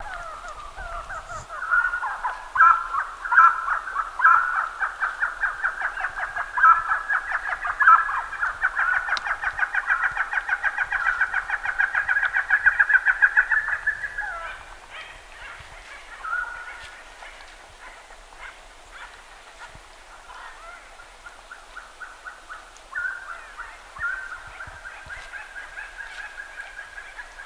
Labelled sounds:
Mountain Quail (Oreortyx pictus)
- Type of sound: song
- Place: Mount Laguna, CA, United States
- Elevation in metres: 1400
- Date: 2007-02-21 12:10
- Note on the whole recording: ID certainty 100%. (Archiv. tape 501 side A track 144 seq. A)